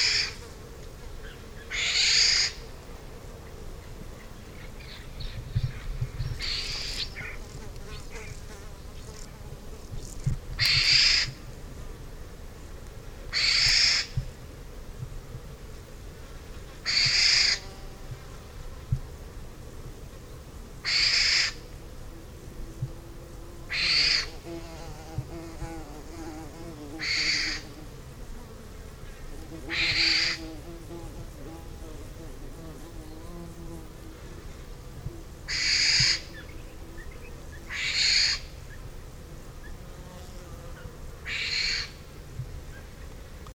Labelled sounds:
Eurasian Golden Oriole (Oriolus oriolus)
- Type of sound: call